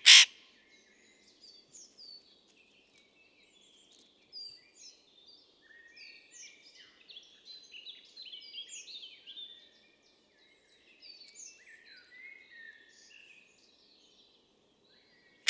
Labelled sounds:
Spotted Nutcracker (Nucifraga caryocatactes)
- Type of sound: call